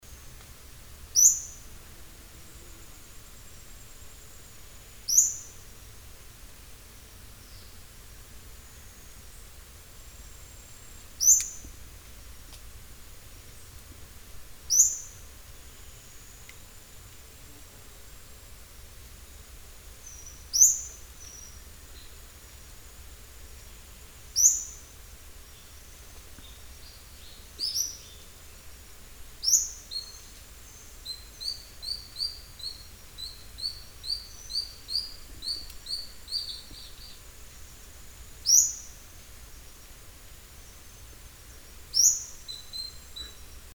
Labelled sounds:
Yellow-olive Flatbill (Tolmomyias sulphurescens)
- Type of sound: call, song
- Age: adult
- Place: Road to Remanso, Lençóis, Chapada Diamantina, BA, Brazil
- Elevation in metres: 480
- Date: 2020-08-18 09:00